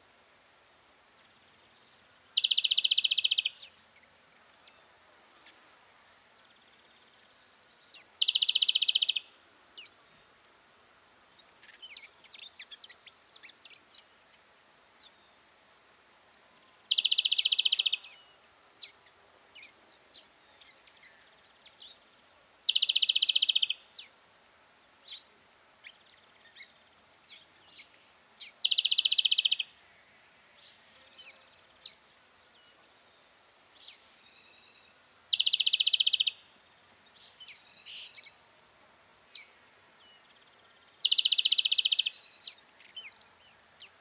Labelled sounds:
Rufous-winged Sparrow (Peucaea carpalis)
- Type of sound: song